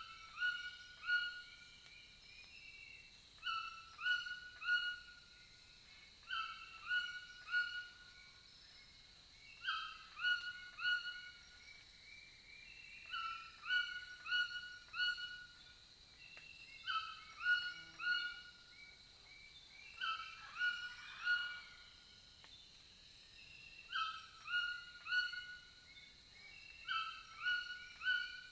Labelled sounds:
White-throated Toucan (Ramphastos tucanus)
- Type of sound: song